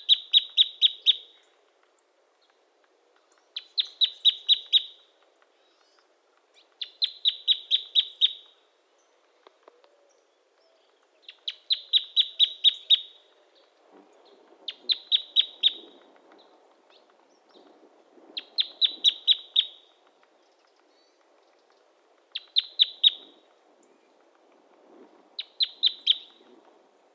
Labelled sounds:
Chaco Earthcreeper (Tarphonomus certhioides)